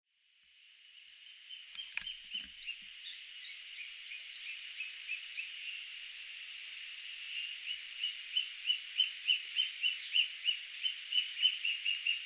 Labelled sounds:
Lesser Woodcreeper (Xiphorhynchus fuscus)
- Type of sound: song
- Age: adult
- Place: RPPN Córrego da Luz, Casimiro de Abreu, RJ, Brazil
- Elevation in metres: 220
- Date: 2020-09-06 11:34